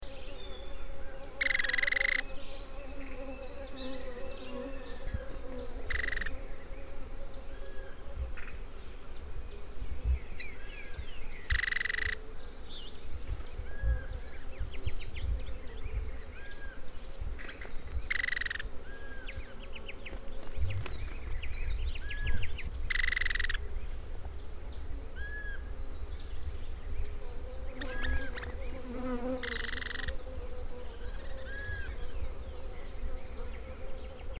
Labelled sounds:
Yellow Tyrannulet (Capsiempis flaveola)
- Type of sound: song
- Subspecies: flaveola
- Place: Forestal Belga (Cruce Caballero), San Pedro, Misiones, Argentina
- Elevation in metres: 420
- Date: 2019-10-19 10:00